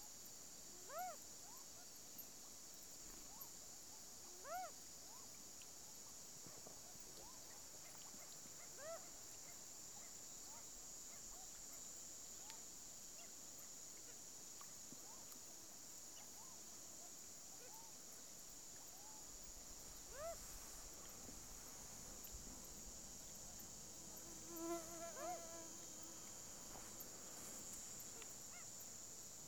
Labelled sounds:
South American Painted-snipe (Nycticryphes semicollaris)